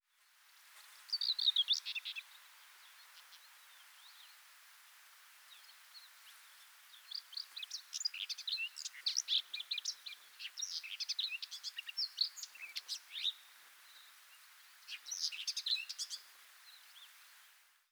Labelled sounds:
Common Whitethroat (Curruca communis)
- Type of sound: flight call, song
- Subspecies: rubicola
- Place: Тастыбастау, Кербұлақ ауданы, Алматы облысы, Kazakhstan
- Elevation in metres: 1600
- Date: 2023-06-10 08:00